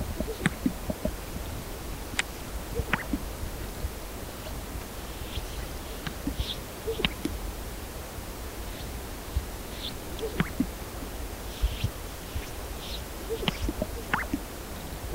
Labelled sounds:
Sage Grouse (Centrocercus urophasianus)
- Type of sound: Song?